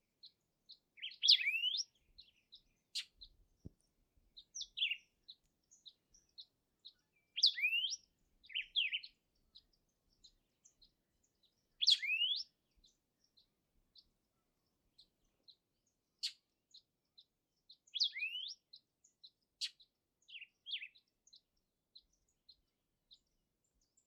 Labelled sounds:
Cuban Vireo (Vireo gundlachii)
- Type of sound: song